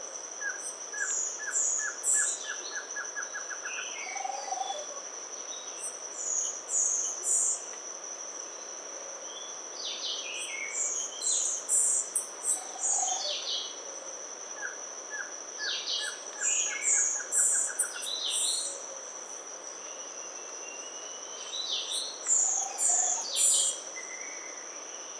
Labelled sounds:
Pectoral Sparrow (Arremon taciturnus)
- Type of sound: song, beginning song
- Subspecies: axillaris
- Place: Bosque El Algarrobo, Vereda San Pedro, Tamara, Casanare, Colombia
- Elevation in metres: 560
- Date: 2015-03-21 10:42